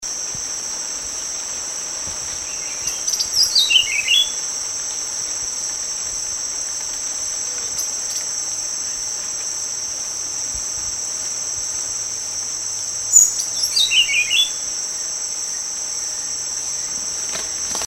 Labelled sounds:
Buff-throated Saltator (Saltator maximus)
- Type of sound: song
- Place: Puerto Lopez, Meta, Colombia
- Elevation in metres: 170
- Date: 2013-03-02 05:30
- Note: May be Sporophila